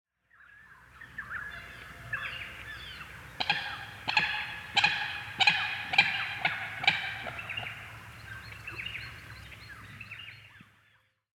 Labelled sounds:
Eurasian Coot (Fulica atra)
- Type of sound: call
- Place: Dunn's Swamp, Wollemi National Park, New South Wales, Australia
- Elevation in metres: 650
- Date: 2020-06-30 07:00